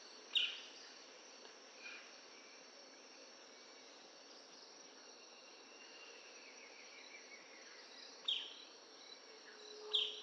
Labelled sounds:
Boat-billed Flycatcher (Megarynchus pitangua)
- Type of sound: dawn song